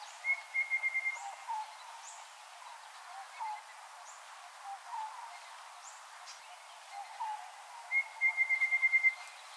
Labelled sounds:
Golden Babbler (Cyanoderma chrysaeum)
- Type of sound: call
- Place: Chiang Mai, Amphoe Mueang Chiang Mai, Chang Wat Chiang Mai, Thailand
- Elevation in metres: 650
- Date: 2017-01-25 11:00